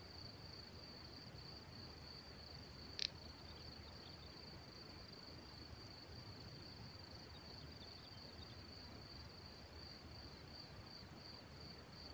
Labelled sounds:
Little Bustard (Tetrax tetrax)
- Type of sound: song
- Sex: male
- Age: adult
- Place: Cantalapiedra farmlands, Spain
- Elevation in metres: 800
- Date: 2023-04-26 21:30
- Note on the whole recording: Single male singing at sunset from an oat field